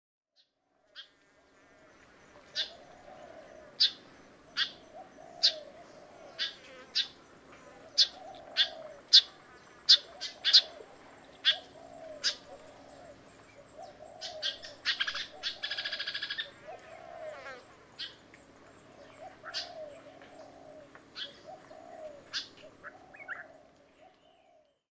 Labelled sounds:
Vanikoro Flycatcher (Myiagra vanikorensis)
- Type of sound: call
- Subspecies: rufiventris
- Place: Caqalai Island, Fiji
- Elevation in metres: 1
- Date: 2012-06-08 16:25
- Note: calls very probably in reaction to me being there. Recording equipment: Telinga Pro 7 stereo dat mic, sound devices 702